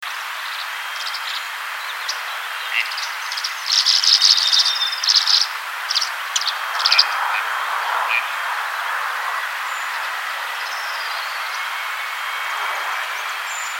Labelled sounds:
Tree Swallow (Tachycineta bicolor)
- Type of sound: song
- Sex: male
- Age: adult
- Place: Whitaker Ponds Nature Park, Portland, Multnomah County, Oregon, United States
- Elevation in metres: 0
- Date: 2019-04-24 16:39